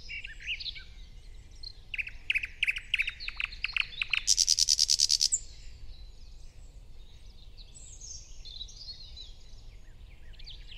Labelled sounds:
Thrush Nightingale (Luscinia luscinia)
- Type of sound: song